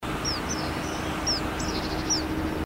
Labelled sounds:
Cook's Swift (Apus cooki)
- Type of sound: call
- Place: Titop Island, Cat Hai District, Hai Phong, Vietnam
- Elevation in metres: 10
- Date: 2013-04-28 06:30
- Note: Recorded from our boat in Ha Long Bay. There were quite a few of these swifts flying about and I managed to get photo's from one of the islands where a temple on top allowed you to climb up. I IDed them as Fork-tailed Swifts from the Birds of Asia which doesn't have the latest splits so wasn't sure of where the ranges are. It does seem that fits into the range for Cook's, was near limestone caves where they nest and has the right characteristics of the species. Only House swift are similar and in the same region but they have a more squared tail and wider rump band and white throat. Any comments welcome